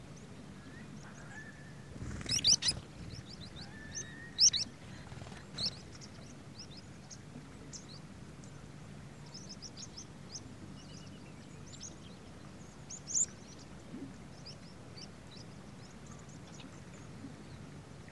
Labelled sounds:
Meadow Pipit (Anthus pratensis)
- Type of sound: flight call
- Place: Derrynafinnia, County Cork, Ireland
- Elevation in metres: 0
- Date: 2022-09-07 07:30